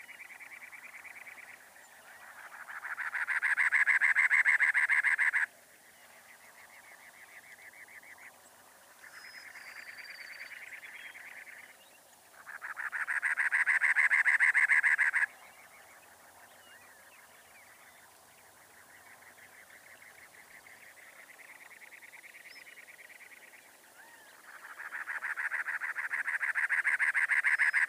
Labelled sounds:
Cactus Wren (Campylorhynchus brunneicapillus)
- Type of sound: song